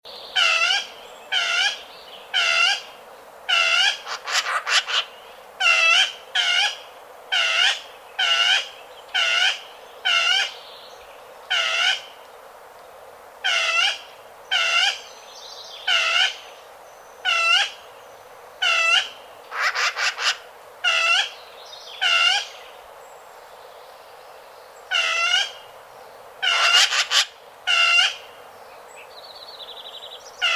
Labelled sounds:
Black-billed Magpie (Pica hudsonia)
- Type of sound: begging call, call
- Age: adult, juvenile
- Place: Rocky Mountain National Park, CO, United States
- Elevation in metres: 2700
- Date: 2009-07-01 10:30